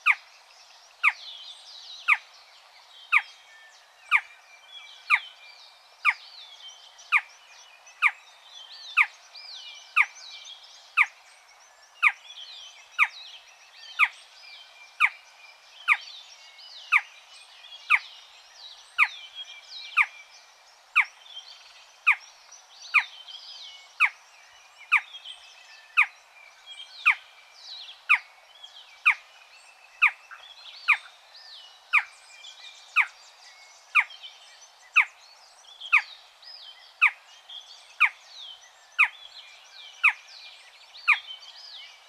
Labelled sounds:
Junin Tapaculo (Scytalopus gettyae)